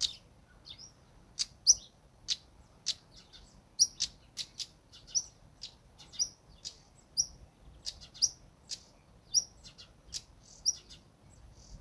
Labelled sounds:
European Stonechat (Saxicola rubicola)
- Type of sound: alarm call